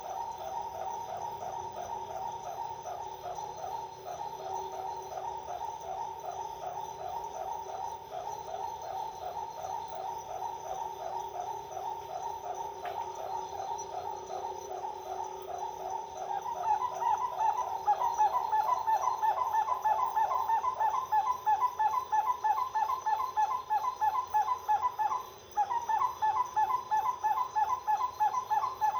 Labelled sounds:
Spot-winged Wood Quail (Odontophorus capueira)